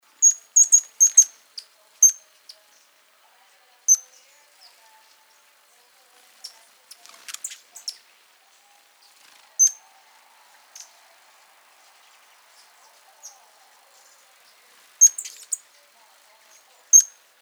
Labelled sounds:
Blue-throated Mountaingem (Lampornis clemenciae)
- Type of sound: call
- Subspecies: bessophilus
- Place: Portal, Arizona, United States
- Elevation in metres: 1400
- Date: 2012-08-27 18:14
- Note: starts with warning calls from a perch, then a fight with what sounds like a Magnificent in flight at 0:07 and some further interaction at 0:15